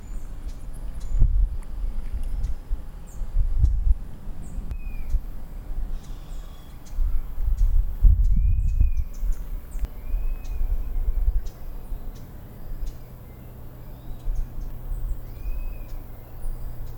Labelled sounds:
Golden-hooded Tanager (Stilpnia larvata)
- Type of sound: call
- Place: Pipeline Road, Soberania National Park, Panama
- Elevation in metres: 70
- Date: 2017-03-21 08:55